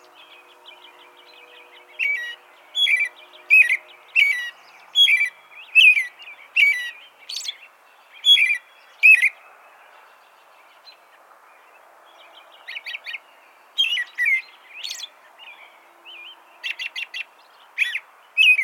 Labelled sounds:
American Robin (Turdus migratorius)
- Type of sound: song